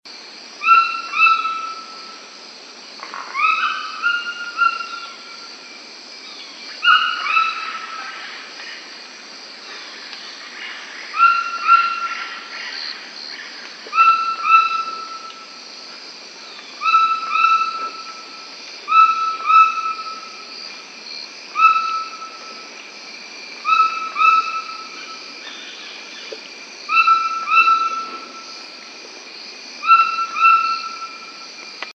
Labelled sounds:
White-throated Toucan (Ramphastos tucanus)
- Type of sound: canto
- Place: Sítio do Seu Esdras - M. Direita, Porto Velho-RO, Rondônia, Brazil
- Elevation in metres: 90
- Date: 2013-08-04 10:00
- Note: perch-height:25m; habitat:Amazônia - Terra Firme; recorder:Sony; microphone:Olimpus; volume setting:automático; weather:Ensolarado